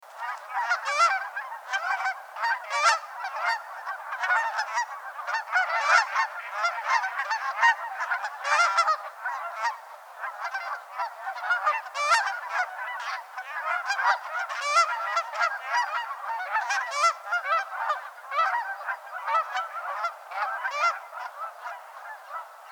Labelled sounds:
Cackling Goose (Branta hutchinsii)
- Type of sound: call
- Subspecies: hutchinsii
- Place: Lafayette, Boulder, Colorado, United States
- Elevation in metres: 1600
- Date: 2014-12-06 06:57
- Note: Although various subspecies of Canada and Cackling Geese occur at the site, I believe this recording is of a nearly or entirely homogenous flock of "Richardson's" Cackling Geese, Branta h. hutchinsii